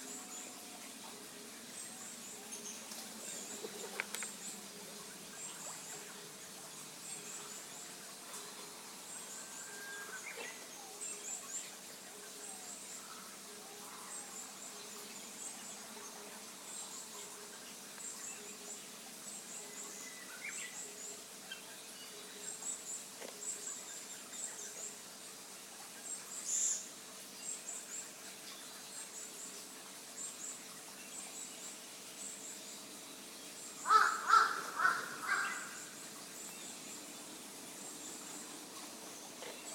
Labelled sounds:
Japanese Pygmy Woodpecker (Yungipicus kizuki)